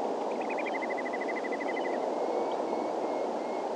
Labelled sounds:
Little Grebe (Tachybaptus ruficollis)
- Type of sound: nocturnal flight call
- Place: 浙江, China
- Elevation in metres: 5
- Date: 2024-03-10 5:00
- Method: in net